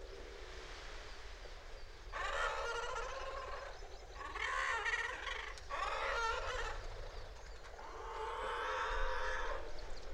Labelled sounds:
Common Murre (Uria aalge)
- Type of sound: call